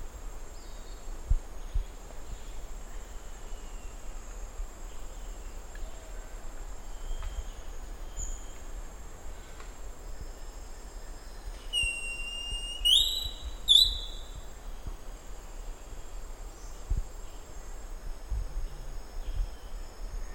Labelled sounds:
Northern Schiffornis (Schiffornis veraepacis)
- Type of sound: song